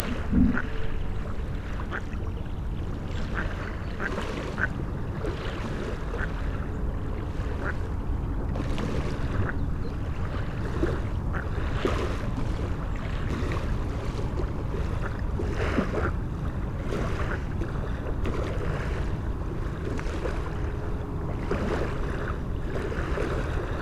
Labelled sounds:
Common Merganser (Mergus merganser)
- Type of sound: call
- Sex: female
- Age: adult, juvenile, uncertain
- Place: Ford River Township (near Escanaba), Delta County, Michigan, Portage Point, United States
- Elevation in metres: 180
- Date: 2021-07-22 07:00
- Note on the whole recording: Calm adult female Common Merganser shepherding 27 (counted on photograph) ducklings on Lake Michigan from shore to about 6 meters offshore. Photograph will be on Flickr. She made a low grunting noise to communicate with them and they moved quickly to catch up with the rest of the flock, and then started feeding offshore. I think I saw this same family several weeks ago here at Portage Point, when the ducklings were much smaller -- couldn't get an exact count, but thought there were between 21 and 24 young. No second adult female seen then or today. The same grunting noise was repeated for as long as I observed the family. Partway through the recording the water splashing on the beach is more obvious, because the ducks were directly opposite me, and the parabola was facing the incoming water, but the grunting is still audible. Calm wind, so no waves. 64 degrees, very overcast. Unfiltered recording